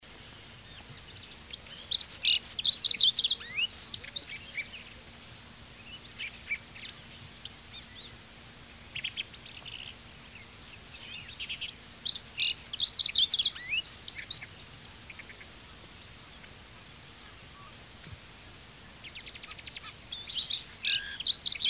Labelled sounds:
Dunnock (Prunella modularis)
- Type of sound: song
- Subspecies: modularis
- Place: Hallands Väderö, Sweden
- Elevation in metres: 5
- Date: 2017-05-06 08:19
- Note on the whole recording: different bird from XC368353. Low juniper scrub with scattered deciduous bushes